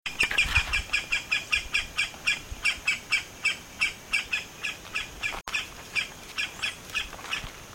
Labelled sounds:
Campo Flicker (Colaptes campestris)
- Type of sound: song
- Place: Viçosa, Minas Gerais, Brazil
- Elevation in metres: 800
- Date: 2011-04-13 09:30